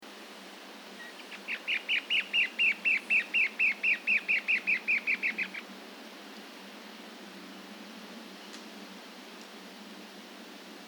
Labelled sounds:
Silvery-flanked Antwren (Myrmotherula luctuosa)
- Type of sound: call, song
- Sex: female, male
- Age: adult
- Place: Reserva Ecológica dos Petroleiros, Tinguá, Nova Iguaçu, RJ, Brazil
- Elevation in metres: 120
- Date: 2017-04-01 12:00